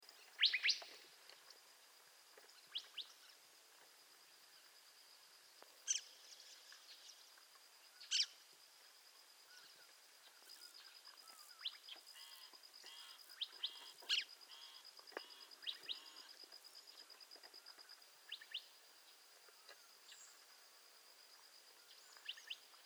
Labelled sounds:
Curve-billed Thrasher (Toxostoma curvirostre)
- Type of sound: call
- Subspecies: celsum
- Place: Leslie Canyon National Wildlife Refuge, Cochise County, Arizona, United States
- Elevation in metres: 1400
- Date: 2020-08-06 19:30
- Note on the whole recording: distant, apparently two birds, neither seen; interval shortened at 0:18 for more from the same direction, very faint; territory no 2 recorded on this date; [all look like celsum with middle note almost too faint at times]